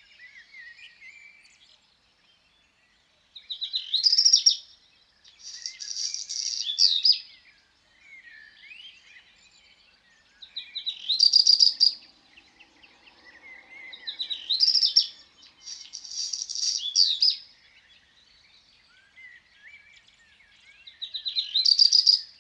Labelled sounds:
Black Redstart (Phoenicurus ochruros)
- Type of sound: song